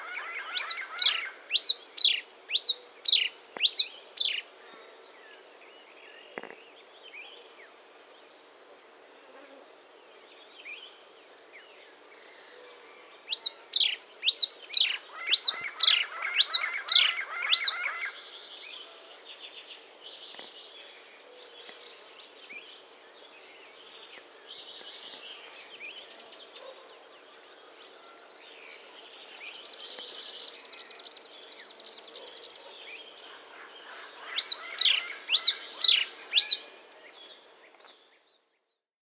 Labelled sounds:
Grey Pileated Finch (Coryphospingus pileatus)
- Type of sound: song
- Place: Mana Dulce, Cundinamarca, Colombia
- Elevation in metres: 380
- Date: 2020-04-16 07:30